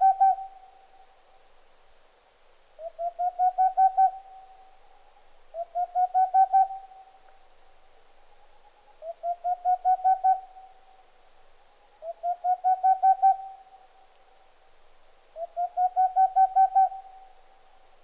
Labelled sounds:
Boreal Owl (Aegolius funereus)
- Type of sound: song